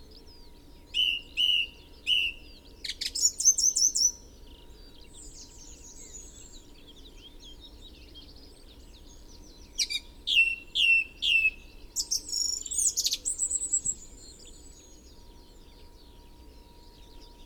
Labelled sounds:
Song Thrush (Turdus philomelos)
- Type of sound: song